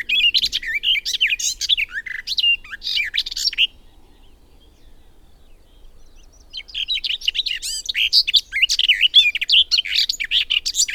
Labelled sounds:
Garden Warbler (Sylvia borin)
- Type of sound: song